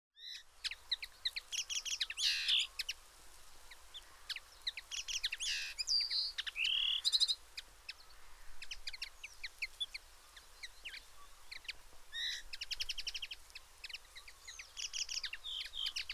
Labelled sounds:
Common Linnet (Linaria cannabina)
- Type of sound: song
- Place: Partnership J.P. Baelde and B.C.M. Baelde-Hessels (near Werkendam), Werkendam, Noord-Brabant, Netherlands
- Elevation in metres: 0
- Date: 2020-05-30 06:30